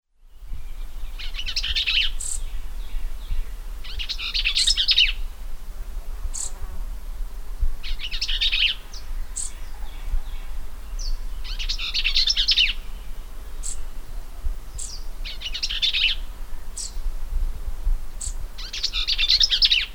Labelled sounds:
Bell's Vireo (Vireo bellii)
- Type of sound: song
- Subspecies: arizonae
- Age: adult
- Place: Montosa Canyon, Santa Rita Mtns, Santa Cruz County, Arizona, United States
- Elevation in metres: 1300
- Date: 2020-07-22 07:45
- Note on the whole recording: Singing in an oak near near the canyon bottom. Begging calls are from a Brown-headed Cowbird fledgling, being fed by another Bell's Vireo, presumably the mate of the target vocalist